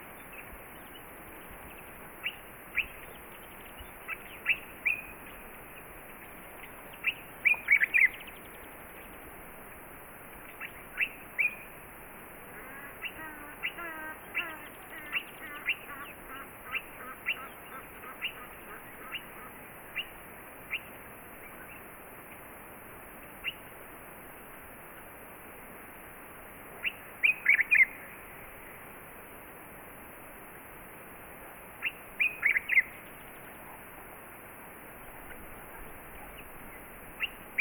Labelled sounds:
Dark-capped Bulbul (Pycnonotus tricolor)